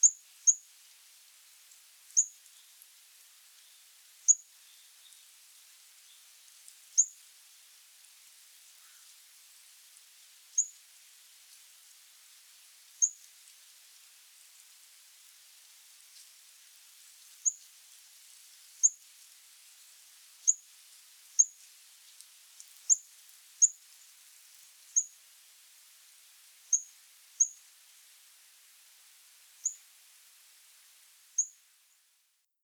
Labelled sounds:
Ashy-throated Warbler (Phylloscopus maculipennis)
- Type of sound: call